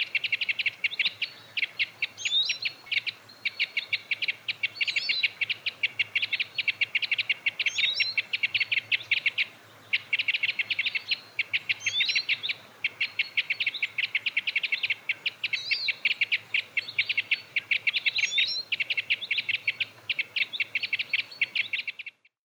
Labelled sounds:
Parrot Crossbill (Loxia pytyopsittacus)
- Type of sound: excitement call